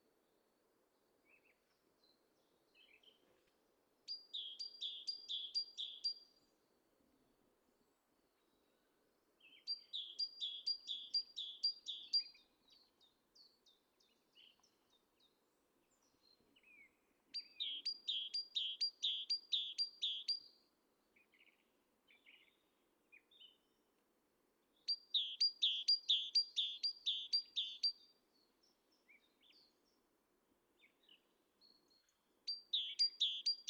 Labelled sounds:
Great Tit (Parus major)
- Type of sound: song